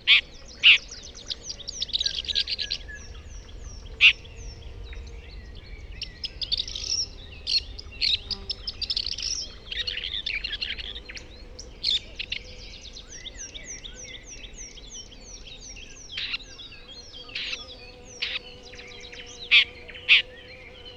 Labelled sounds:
Red-backed Shrike (Lanius collurio)
- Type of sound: song